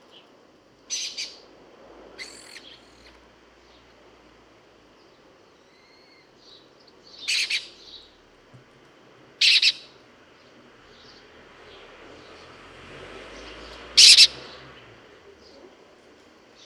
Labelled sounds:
Lesser Kestrel (Falco naumanni)
- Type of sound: call
- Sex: male
- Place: Saint-Pons-de-Mauchiens, Hérault, Occitanie, France
- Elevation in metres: 90
- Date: 2017-07-02 09:00